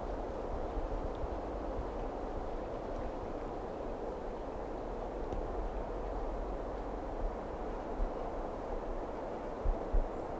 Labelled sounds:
Cabanis's Wren (Cantorchilus modestus)
- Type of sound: song